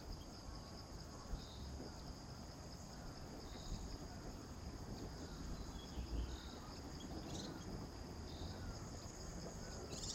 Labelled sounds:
Black-chinned Yuhina (Yuhina nigrimenta)
- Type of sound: call